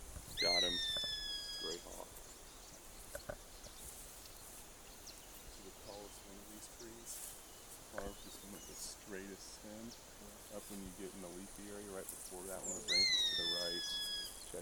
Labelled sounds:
Grey Hawk (Buteo plagiatus)
- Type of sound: call
- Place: TCU Research Station, Costa Rica
- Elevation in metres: 700
- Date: 2011-05-19 09:30
- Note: Sorry about all the talking, could not find a better cut. Forest edge, perched